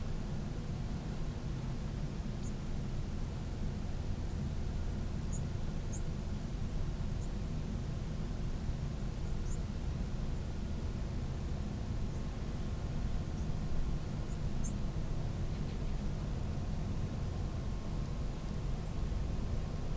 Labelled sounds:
Vesper Sparrow (Pooecetes gramineus)
- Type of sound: call
- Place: Kevin Rim, Toole County, Montana, United States
- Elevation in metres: 1200
- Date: 2015-08-12 08:57